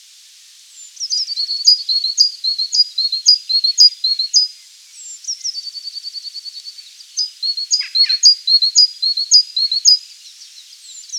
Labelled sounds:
Great Tit (Parus major)
- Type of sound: song
- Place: Levanger, Nord-Trøndelag, Norway
- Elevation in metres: 60
- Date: 2015-04-18 18:00
- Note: Very diverse individual - three different "types" of song